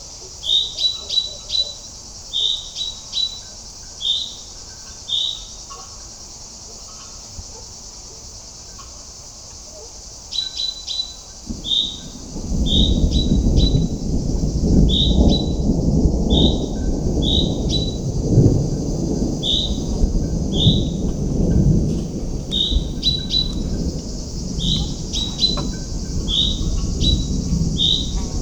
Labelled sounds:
Common Chaffinch (Fringilla coelebs)
- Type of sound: call